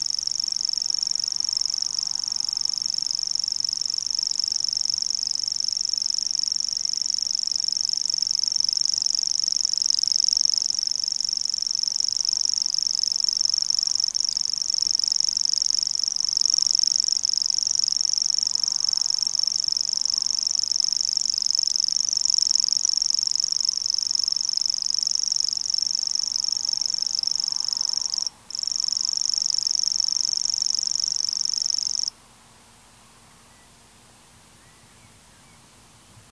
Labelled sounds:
Common Grasshopper Warbler (Locustella naevia)
- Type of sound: song